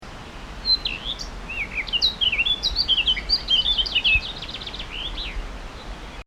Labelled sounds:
Eurasian Blackcap (Sylvia atricapilla)
- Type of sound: song
- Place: monetier les bains, France
- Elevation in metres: 1600
- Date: 2007-05-22
- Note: mimicry phoeniceus phoeniceus